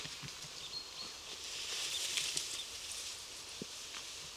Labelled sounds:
Red Crossbill (Loxia curvirostra)
- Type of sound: flight call
- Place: Héliport CROSS Gris Nez (near Audinghen), Pas-de-Calais, Hauts-de-France, France
- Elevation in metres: 50
- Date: 2021-10-16 08:00